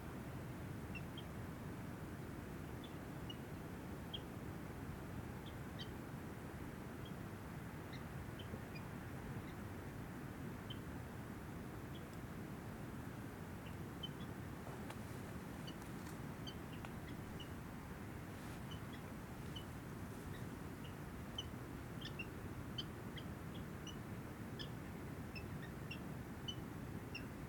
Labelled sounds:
Water Rail (Rallus aquaticus)